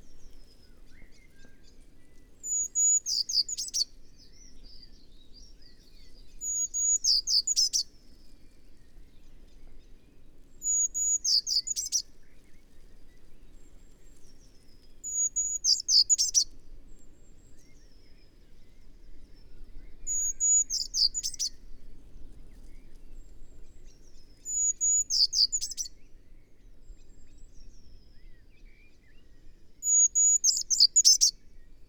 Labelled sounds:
Eurasian Blue Tit (Cyanistes caeruleus)
- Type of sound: call